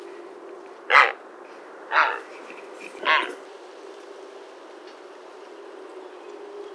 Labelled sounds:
Grey Heron (Ardea cinerea)
- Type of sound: alarm call, flight call
- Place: Bientina (near Caccialupi), Provincia di Pisa, Toscana, Italy
- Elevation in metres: 10
- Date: 2014-12-30 10:30